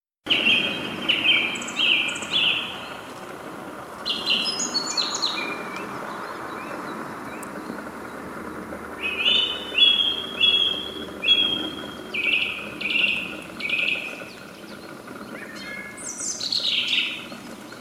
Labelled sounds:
Song Thrush (Turdus philomelos)
- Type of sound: call, song
- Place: Kaona, Valjevo, Serbia
- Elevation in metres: 750
- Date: 2019-03-22 17:45
- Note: Habitat: mountain forest (beech, fir, pine). Recording normalized